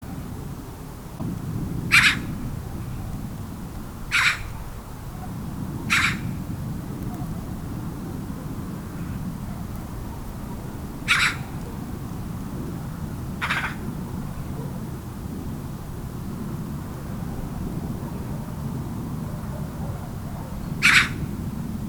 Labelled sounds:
Eurasian Magpie (Pica pica)
- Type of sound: call, song
- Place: Cheboksary, gorod Cheboksary, Chuvashskaya Respublika, Russian Federation
- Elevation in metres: 70
- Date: 2014-03-01 17:30